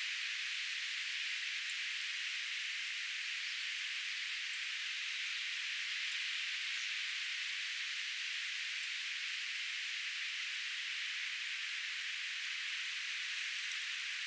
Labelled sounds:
Dusky Warbler (Phylloscopus fuscatus)
- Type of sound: song